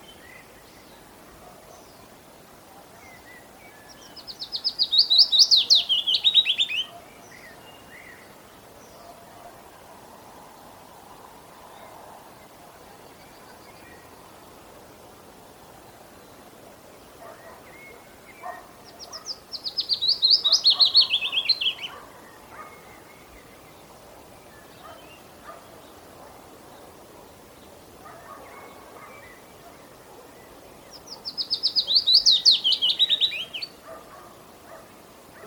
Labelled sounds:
Willow Warbler (Phylloscopus trochilus)
- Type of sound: song